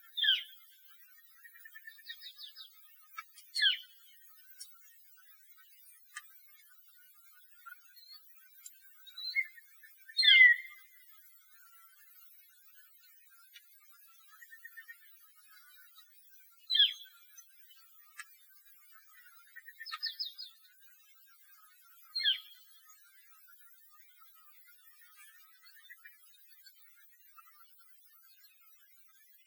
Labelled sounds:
Northern Flicker (Colaptes auratus)
- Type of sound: call